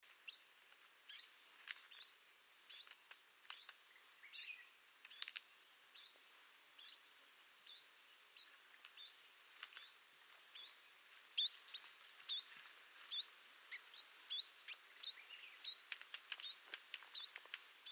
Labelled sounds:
Ruby-cheeked Sunbird (Chalcoparia singalensis)
- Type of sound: begging call, call
- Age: juvenile
- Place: Kaeng Krachan National Park, Ban Krang, KM 15-18, Phetchaburi, Thailand
- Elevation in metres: 320
- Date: 2015-01-29 10:30